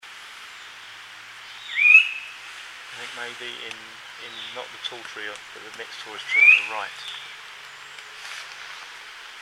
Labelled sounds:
Loria's Satinbird (Cnemophilus loriae)
- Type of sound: call
- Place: Pigites trail near Kumul Lodge, Enga province, Papua New Guinea
- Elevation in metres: 2800
- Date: 2007-07-04 08:10
- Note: Unseen bird